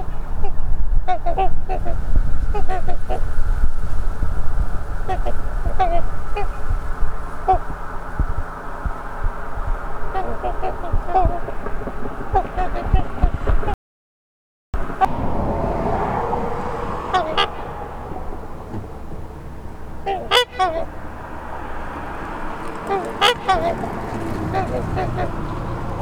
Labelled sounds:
Trumpeter Swan (Cygnus buccinator)
- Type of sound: Wing sounds of a pair landing at about 40 seconds. Some wind and traffic noise